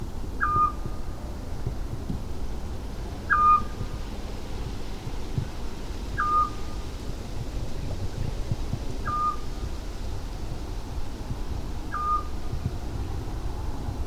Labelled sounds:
Eurasian Scops Owl (Otus scops)
- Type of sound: song
- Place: Gemeinde Wiesen (near Wiesen), Mattersburg District, Burgenland, Austria
- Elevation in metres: 360
- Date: 2023-05-05 22:30